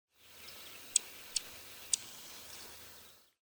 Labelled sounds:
Savannah Sparrow (Passerculus sandwichensis)
- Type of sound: flight call
- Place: Viera Wetlands, Florida, United States
- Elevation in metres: 10
- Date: 2014-02-01 10:43
- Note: flew along grass on edge of marsh